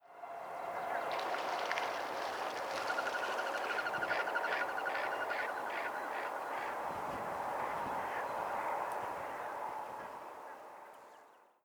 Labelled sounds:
Common Goldeneye (Bucephala clangula)
- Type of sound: call
- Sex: female
- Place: Puotila, Helsinki, Uusimaa, Finland
- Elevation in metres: 0
- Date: 2020-04-13 11:30